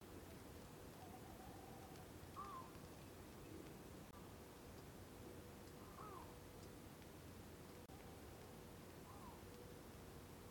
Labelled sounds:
Eurasian Bittern (Botaurus stellaris)
- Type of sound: nocturnal flight call
- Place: Mörbylånga Municipality, Kalmar län, Sweden
- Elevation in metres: 10
- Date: 2024-03-25 00:46
- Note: Chirpity suggests Bitttern but I feel uncertain. Might also be a Great Black-backed gull?